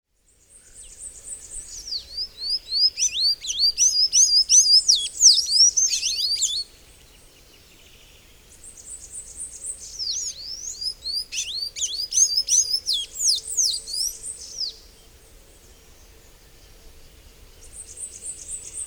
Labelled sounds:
Sayaca Tanager (Thraupis sayaca)
- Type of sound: song
- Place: Queimados, Rio de Janeiro, Brazil
- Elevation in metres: 40
- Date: 2020-09-15 08:02